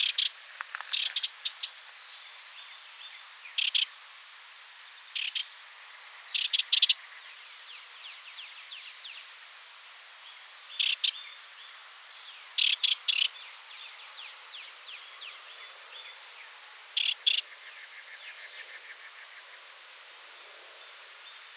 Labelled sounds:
House Wren (Troglodytes aedon)
- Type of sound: call
- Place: Minas Mordor, Sinaloa, Mexico
- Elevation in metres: 50
- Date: 2020-03-14 08:30